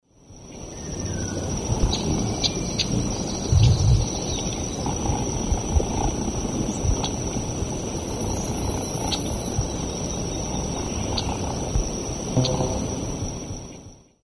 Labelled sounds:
Many-spotted Hummingbird (Taphrospilus hypostictus)
- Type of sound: call
- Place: Morona-Santiago: Naytza ridge, w-slope of Cordillera del Condor, Ecuador
- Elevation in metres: 1300